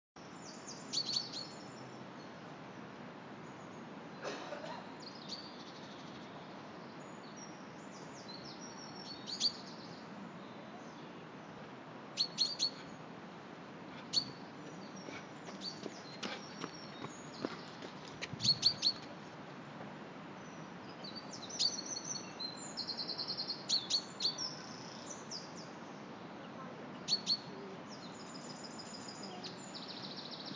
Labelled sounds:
Common Chaffinch (Fringilla coelebs)
- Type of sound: call
- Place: Edinburgh, Edinburgh, Scotland, United Kingdom
- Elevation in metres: 120
- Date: 2019-03-17 10:33
- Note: Bird calling from low bushes by path; Wren (and Homo sapiens) in background